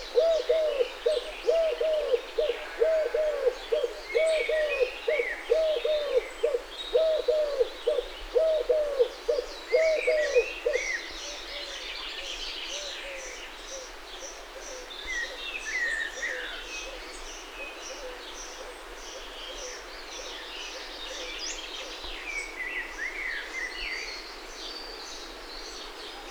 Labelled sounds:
Eurasian Collared Dove (Streptopelia decaocto)
- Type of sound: song